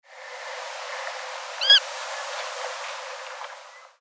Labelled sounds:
Slender-billed Miner (Geositta tenuirostris)
- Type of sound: flight call
- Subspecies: kalimayae
- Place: Cotopaxi: above Angamarca, Ecuador
- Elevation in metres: 3450
- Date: 1992-08-18